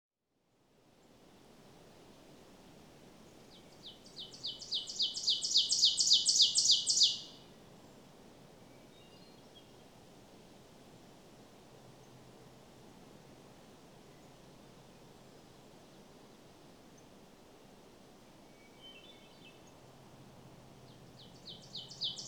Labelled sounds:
Ovenbird (Seiurus aurocapilla)
- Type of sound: song
- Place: Port Joli Migratory Bird Sanctuary, Nova Scotia, Canada
- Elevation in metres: 10
- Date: 2021-06-22
- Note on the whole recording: Recording made with a BAR-LT (Frontier Labs) autonomous recording unit